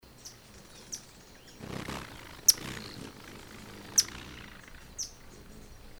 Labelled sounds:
Rivoli's Hummingbird (Eugenes fulgens)
- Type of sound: call
- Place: Portal, Arizona, United States
- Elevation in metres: 1400
- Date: 2012-08-27 18:18
- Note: brief series of calls in flight